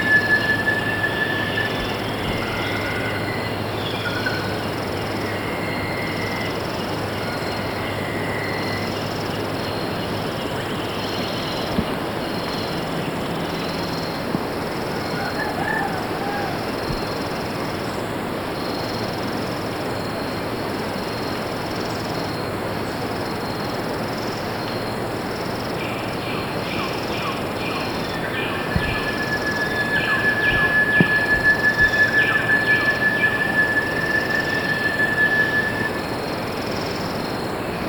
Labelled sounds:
Shining Flycatcher (Myiagra alecto)
- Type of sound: song